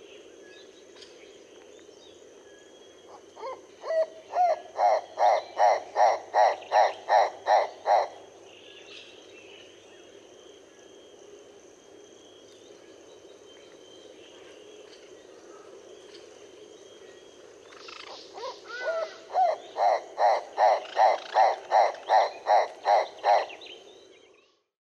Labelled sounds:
Livingstone's Turaco (Tauraco livingstonii)
- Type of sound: song